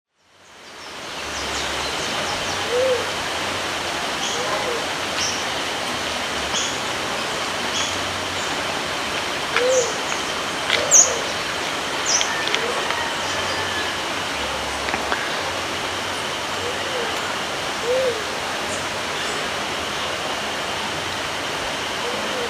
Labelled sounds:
Tolima Dove (Leptotila conoveri)
- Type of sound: song
- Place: Finca Agroturistica Dulima, LLanitos, Ibague, Tolima, Colombia
- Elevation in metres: 1700
- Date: 2021-12-19 11:41